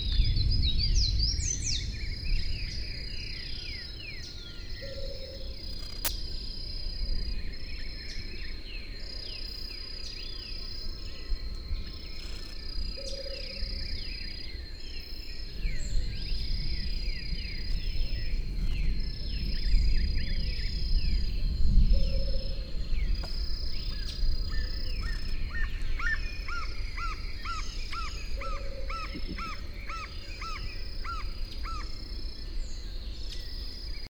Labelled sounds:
Green-barred Woodpecker (Colaptes melanochloros)
- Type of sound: song